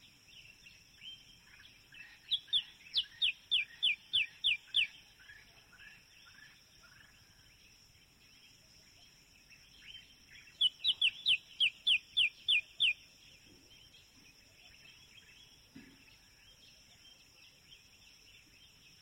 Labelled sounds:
Splendid Sunbird (Cinnyris coccinigastrus)
- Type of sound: song